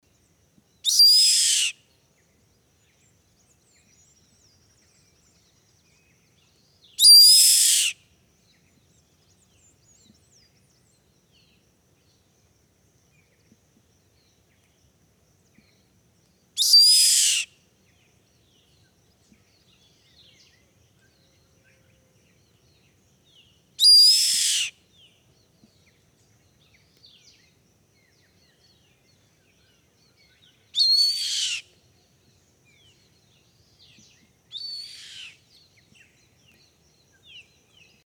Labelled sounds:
Yellow-headed Caracara (Milvago chimachima)
- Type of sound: call
- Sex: male, uncertain
- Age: adult
- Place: Uruçuca, Uruçuca, Bahia, Brazil
- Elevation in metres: 150
- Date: 2021-01-25 06:00